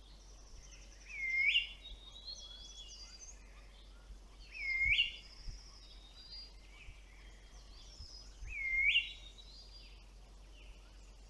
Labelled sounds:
Chestnut-crowned Laughingthrush (Trochalopteron erythrocephalum)
- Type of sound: call